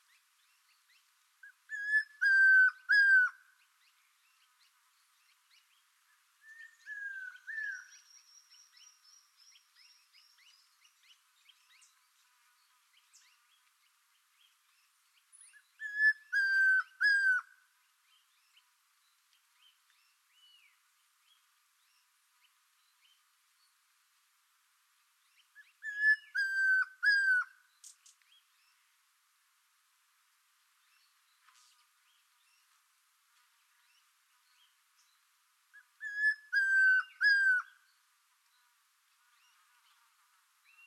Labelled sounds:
Chestnut-crowned Antpitta (Grallaria ruficapilla)
- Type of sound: song
- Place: Reserva Bosque Hanne, Utuana, Loja, Ecuador
- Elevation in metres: 1400
- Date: 2015-01-15 09:30